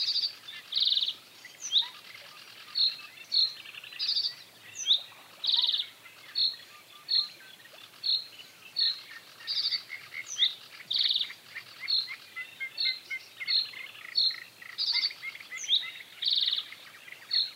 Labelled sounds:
Little Crake (Zapornia parva)
- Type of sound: female song